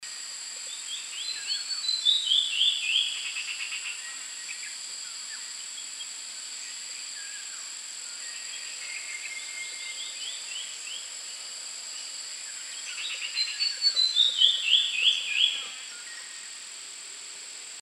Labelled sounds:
Lesser Cuckooshrike (Lalage fimbriata)
- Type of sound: song
- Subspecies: compta
- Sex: male
- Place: Teupah Selatan, Kabupaten Simeulue, Aceh, Indonesia
- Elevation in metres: 60
- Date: 2019-09-01 10:05